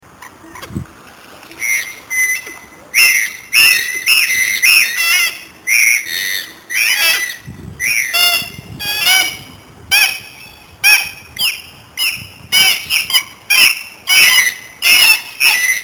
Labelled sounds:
Dusky Moorhen (Gallinula tenebrosa)
- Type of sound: call
- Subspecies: tenebrosa
- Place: Coburg North, Victoria, Australia
- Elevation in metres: 50
- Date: 2012-04-14 11:00
- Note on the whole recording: A group of birds calling, some of them chasing eachother